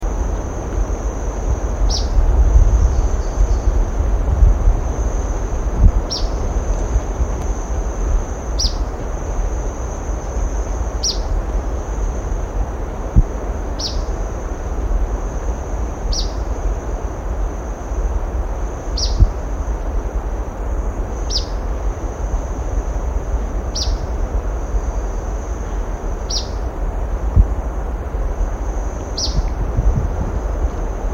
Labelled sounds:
Ornate Flycatcher (Myiotriccus ornatus)
- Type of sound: call
- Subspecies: stellatus
- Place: Mindo area, Ecuador
- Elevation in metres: 1800
- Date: 1999-10-03 09:30